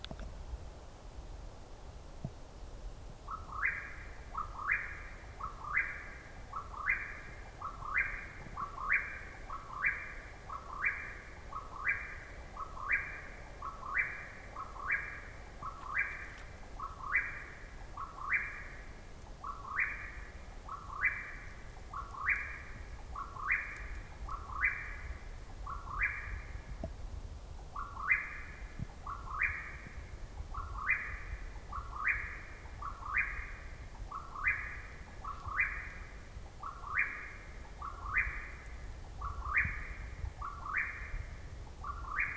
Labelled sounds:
Mexican Whip-poor-will (Antrostomus arizonae)
- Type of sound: song
- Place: Coronado National Forest (near Mount Lemmon), Pima County, Arizona, United States
- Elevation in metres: 1800
- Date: 2015-04-28 22:00
- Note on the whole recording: Bird was originally a few hundred meters away but flew much closer after playback